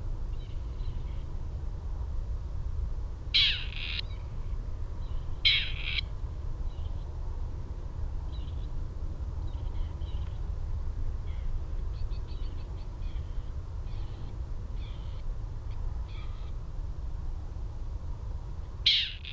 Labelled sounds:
Grey Partridge (Perdix perdix)
- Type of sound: call